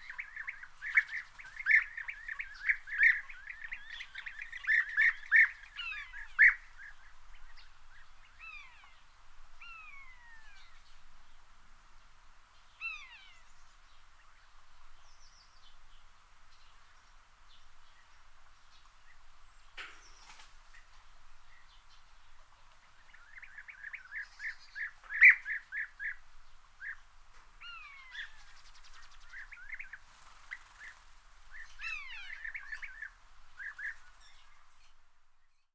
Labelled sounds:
European Bee-eater (Merops apiaster)